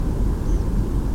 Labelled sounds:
Tree Pipit (Anthus trivialis)
- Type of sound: nocturnal flight call
- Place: Pinneberg (near Elmshorn), Schleswig-Holstein, Germany
- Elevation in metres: 10
- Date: 2019-09-14 00:00